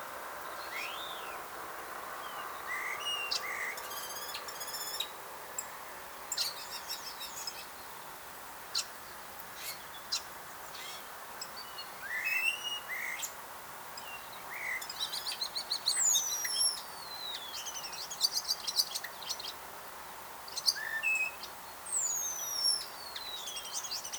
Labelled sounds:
Common Starling (Sturnus vulgaris)